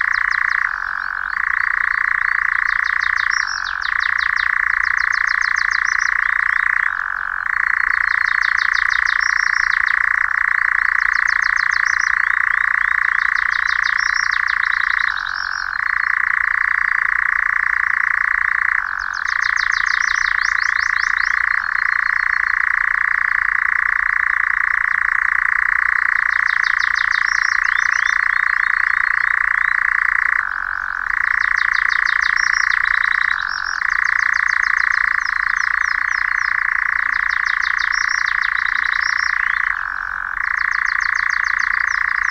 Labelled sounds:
European Nightjar (Caprimulgus europaeus)
- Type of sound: song